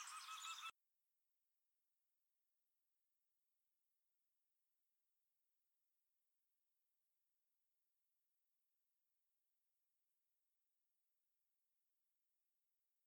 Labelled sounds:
Eurasian Wryneck (Jynx torquilla)
- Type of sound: begging call